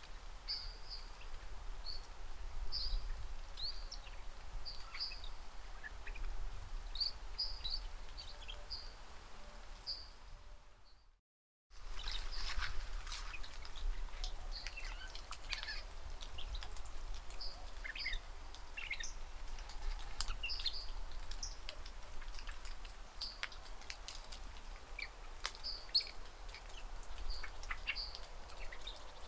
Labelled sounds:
Great Grey Shrike (Lanius excubitor)